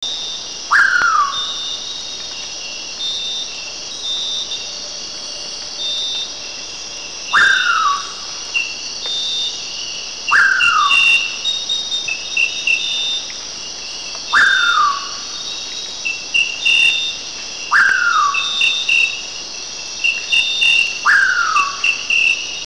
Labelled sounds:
Ocellated Poorwill (Nyctiphrynus ocellatus)
- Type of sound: song
- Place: Rio Azul - RC Amarakaeri (Madre de Dios), Peru
- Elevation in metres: 400
- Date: 2008-05-08 05:00